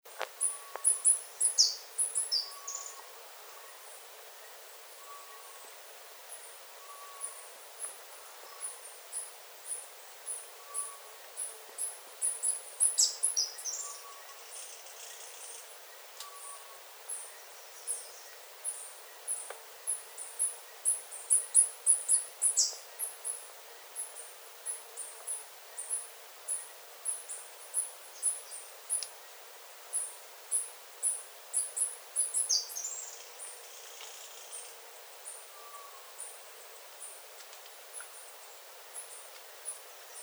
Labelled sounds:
Dusky Bush Tanager (Chlorospingus semifuscus)
- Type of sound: song
- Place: 9km ENE Mindo, Pichincha, Ecuador
- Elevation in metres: 2200
- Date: 1997-07-18 17:20
- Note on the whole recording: Song from Chusquea bamboo. Unseen. Natural